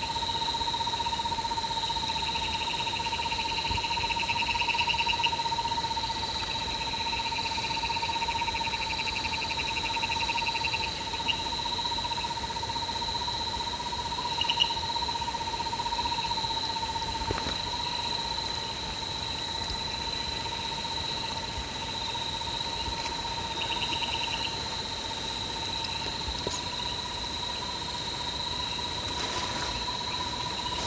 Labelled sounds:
Buff-fronted Owl (Aegolius harrisii)
- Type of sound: song